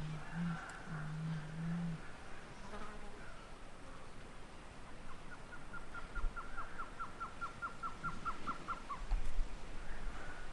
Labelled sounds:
Bare-faced Curassow (Crax fasciolata)
- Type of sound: song